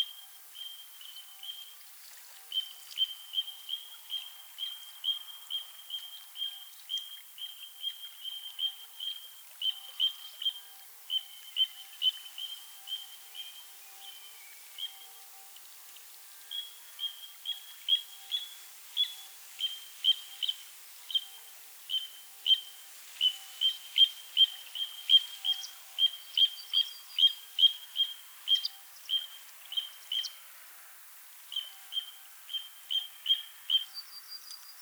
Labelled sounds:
Little Ringed Plover (Charadrius dubius)